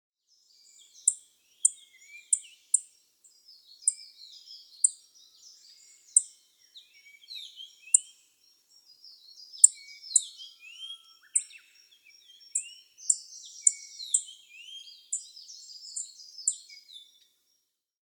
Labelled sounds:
Yellow Bunting (Emberiza sulphurata)
- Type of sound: call
- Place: Karuizawa forest, Nagano Prefecture, Japan
- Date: 2015-05-18 7:00